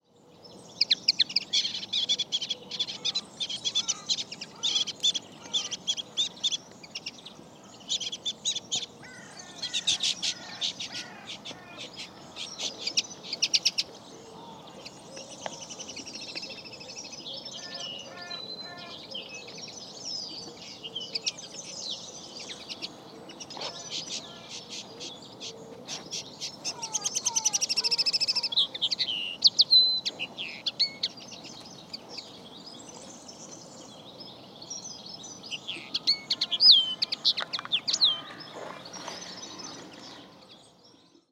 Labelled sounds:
Common Linnet (Linaria cannabina)
- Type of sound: call, song
- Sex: male
- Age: adult
- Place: Campos das Patiñas, San Miguel de Deiro, Vilanova, Pontevedra, Galicia, Spain
- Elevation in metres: 10
- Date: 2022-04-16 13:00
- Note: Two males twittering on a willow